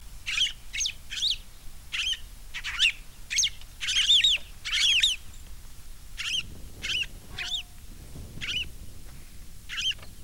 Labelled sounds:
Yellow-rumped Marshbird (Pseudoleistes guirahuro)
- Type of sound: song
- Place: Serra da Canastra, Minas Gerais, Brazil
- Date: 2004-08-03 08:45
- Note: ID certainty 100%. (Archiv. tape 330 side A track 2 seq. A)